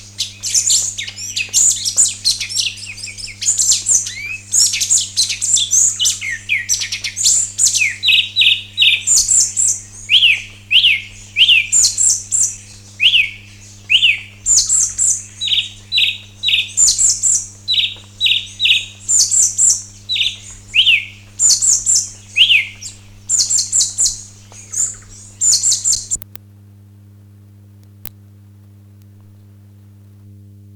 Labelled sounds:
Ochre-breasted Tanager (Chlorothraupis stolzmanni)
- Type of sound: song